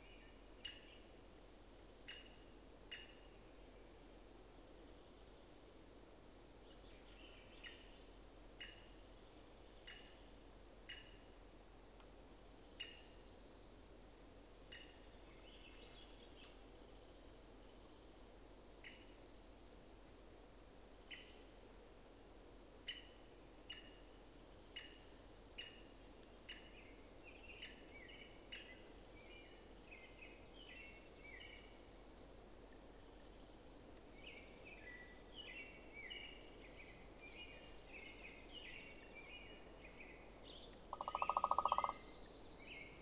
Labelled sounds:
American Three-toed Woodpecker (Picoides dorsalis)